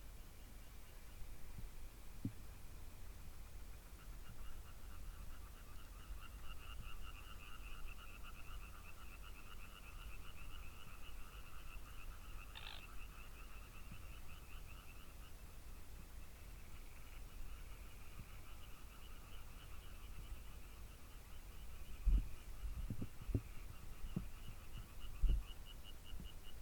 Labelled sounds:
Baillon's Crake (Zapornia pusilla)
- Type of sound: call